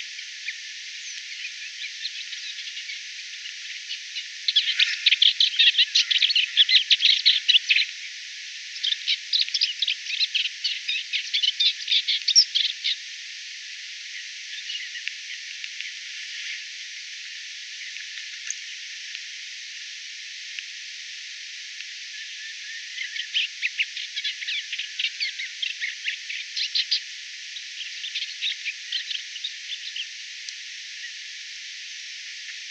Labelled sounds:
Moustached Warbler (Acrocephalus melanopogon)
- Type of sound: song